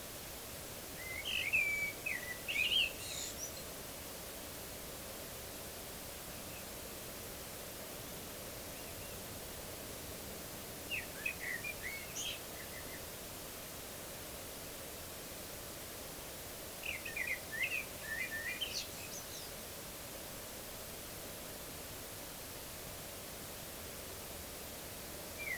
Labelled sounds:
Common Blackbird (Turdus merula)
- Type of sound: song